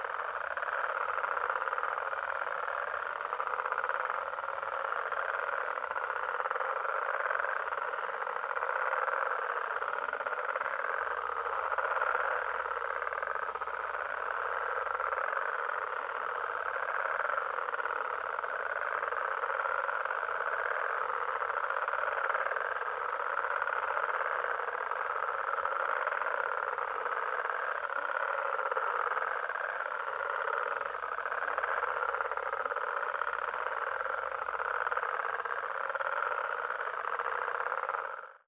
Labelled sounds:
Guttural Toad (Sclerophrys gutturalis)
- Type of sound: advertisement call